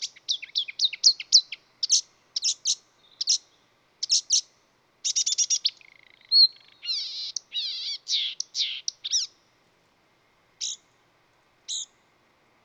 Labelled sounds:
Marsh Warbler (Acrocephalus palustris)
- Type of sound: song